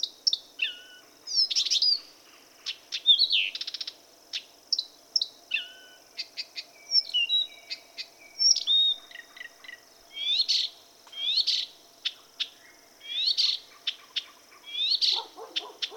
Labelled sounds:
Blyth's Reed Warbler (Acrocephalus dumetorum)